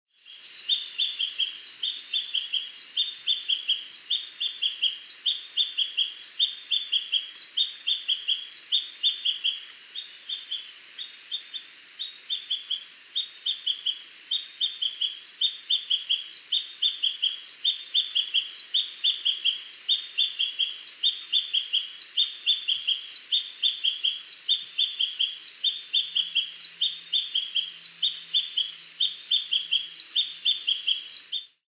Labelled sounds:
Little Spiderhunter (Arachnothera longirostra)
- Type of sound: song
- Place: Base of Old road to Fraser's Hill. The Gap, Pahang, Malaysia
- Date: 2014-05-27 10:00